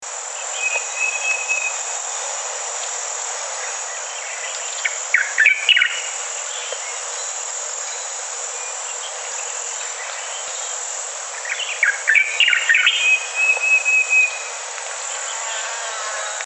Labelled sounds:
Rufous-capped Babbler (Cyanoderma ruficeps)
- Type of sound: song
- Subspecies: davidi
- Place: Shangrao Shi, Jiangxi Sheng, China
- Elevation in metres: 100
- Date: 2019-05-17 17:00
- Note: frequencies above 6kHz filtered out due to loud hiss